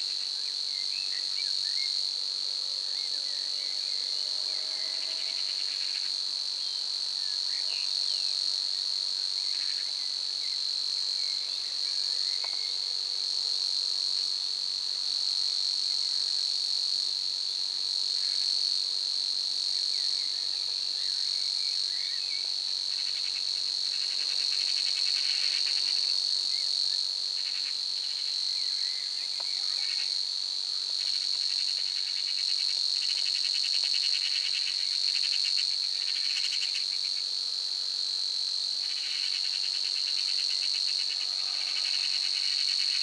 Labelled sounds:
Savi's Warbler (Locustella luscinioides)